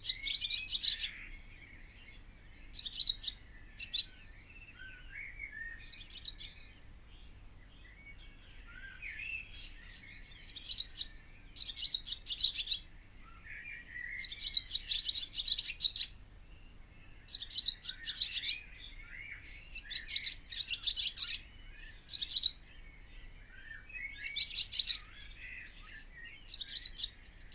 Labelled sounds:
Barn Swallow (Hirundo rustica)
- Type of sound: song